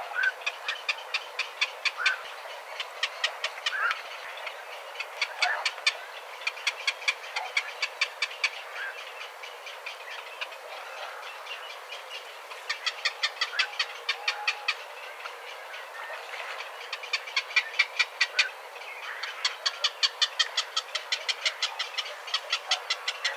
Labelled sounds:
Black-crowned Night Heron (Nycticorax nycticorax)